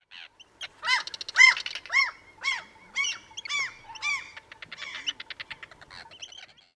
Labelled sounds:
Common Gull (Larus canus)
- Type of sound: alarm call, call, flight call
- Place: Holm, Øksnes, Nordland, Norway
- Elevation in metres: 0
- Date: 2021-06-12 19:45